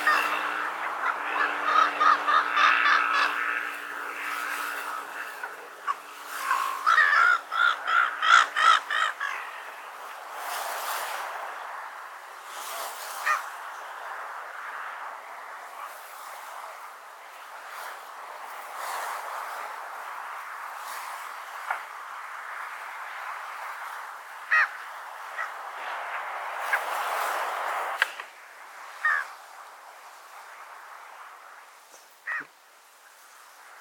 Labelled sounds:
Slender-billed Gull (Chroicocephalus genei)
- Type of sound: call